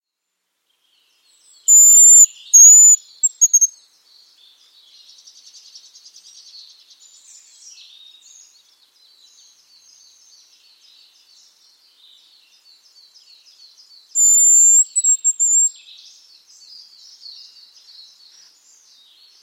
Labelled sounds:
Hazel Grouse (Tetrastes bonasia)
- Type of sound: song
- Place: Levanger, Nord-Trøndelag, Norway
- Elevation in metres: 170
- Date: 2017-04-29 14:00